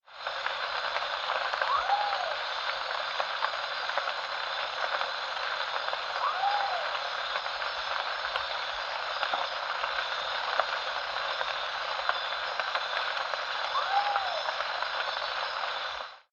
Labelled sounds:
Long-tailed Potoo (Nyctibius aethereus)
- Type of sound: song
- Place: La Selva lodge, Napo, Ecuador
- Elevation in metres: 200
- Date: 1992-12-25
- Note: ID certainty 100%. (Archiv. tape 32 side B track 2 seq. A)